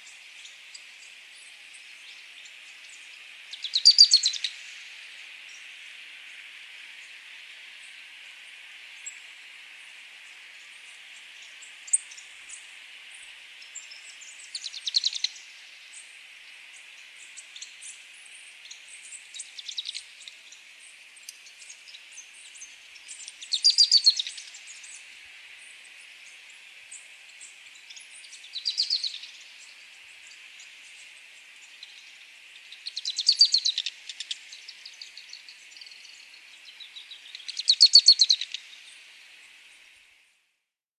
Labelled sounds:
Marcapata Spinetail (Cranioleuca marcapatae)
- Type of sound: song